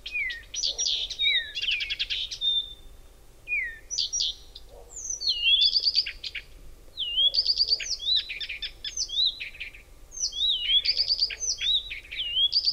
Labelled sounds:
Blyth's Reed Warbler (Acrocephalus dumetorum)